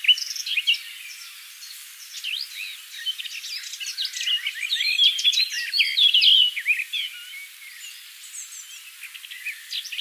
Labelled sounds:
Garden Warbler (Sylvia borin)
- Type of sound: song